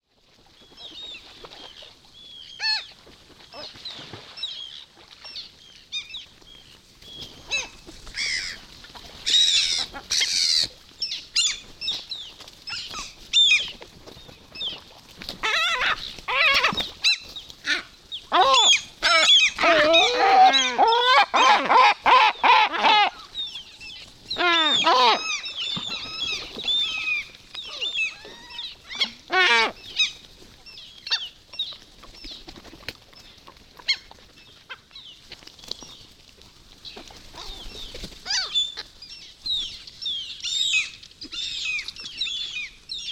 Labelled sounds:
Great Black-backed Gull (Larus marinus)
- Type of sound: call
- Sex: female, male
- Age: adult
- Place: Hällögern; Västerbotten, Sweden
- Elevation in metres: 0
- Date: 2022-07-17 18:30
- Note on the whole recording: Binaural recdoring of birds feeding on fish offal